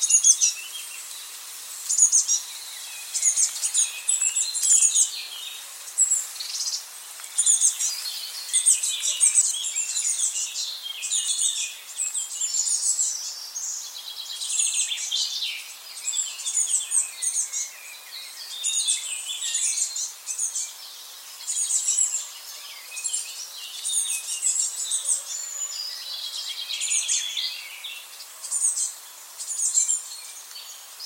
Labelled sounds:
Eurasian Blue Tit (Cyanistes caeruleus)
- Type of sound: begging call
- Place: Margem do Rio Minho, Vila Nova de Cerveira, Viana do Castelo, Portugal
- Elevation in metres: 0
- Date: 2022-06-18 12:42